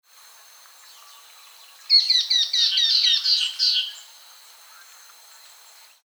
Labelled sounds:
Rwenzori Apalis (Oreolais ruwenzorii)
- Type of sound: song
- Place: Echuya Central Forest Reserve, Kabale, Western Region, Uganda
- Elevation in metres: 2400
- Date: 2015-02-25 10:20